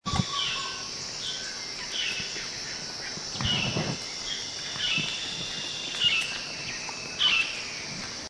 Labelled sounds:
Scarlet-shouldered Parrotlet (Touit huetii)
- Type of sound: call
- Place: Serra dos Carajás, PA, Brazil
- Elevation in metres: 100
- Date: 2008-08-10 08:00
- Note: over varzea forest